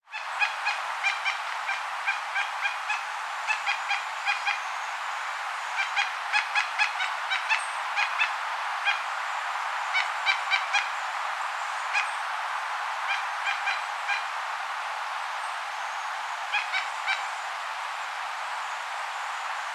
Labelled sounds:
Grey-breasted Mountain Toucan (Andigena hypoglauca)